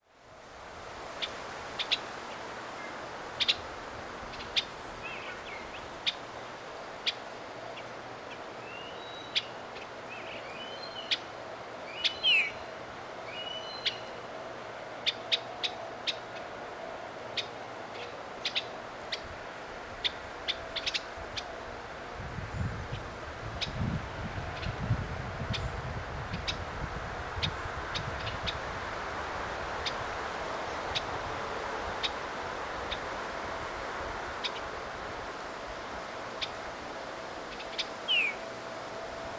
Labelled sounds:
Eastern Bluebird (Sialia sialis)
- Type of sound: one or two adult notes
- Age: adult, juvenile
- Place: Savannah, Chatham, Georgia, United States
- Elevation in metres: 5
- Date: 2013-07-11 16:30
- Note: Perched on an exposed tree limb, consistent calling. There is an adult bird in the background. Target hits the occasional adult note. Slight amplification of the recording is the only change